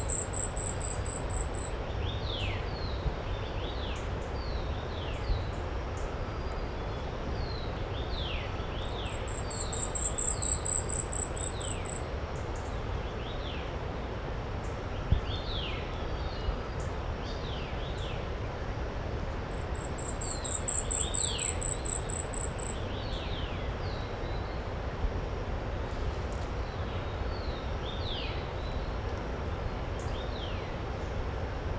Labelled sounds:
Asian Stubtail (Urosphena squameiceps)
- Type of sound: song